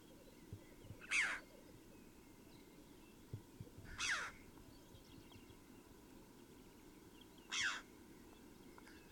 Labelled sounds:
Red-billed Chough (Pyrrhocorax pyrrhocorax)
- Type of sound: call, flight call
- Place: Arrondissement de Briançon (near Le Monêtier-les-Bains), Hautes-Alpes, Provence-Alpes-Côte d'Azur, France
- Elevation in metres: 2100
- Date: 2022-05-27 08:00